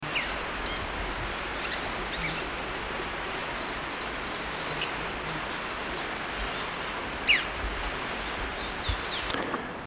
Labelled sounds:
Black-capped Piprites (Piprites pileata)
- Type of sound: call
- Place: Brazil Rio de Janeiro; Itatiaia National Park, Brazil
- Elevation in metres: 1600
- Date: 1997-12-28